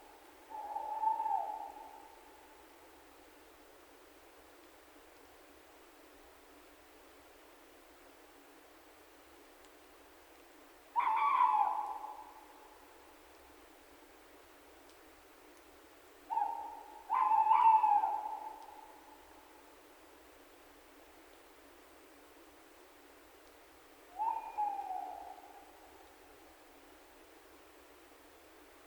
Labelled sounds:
Tawny Owl (Strix aluco)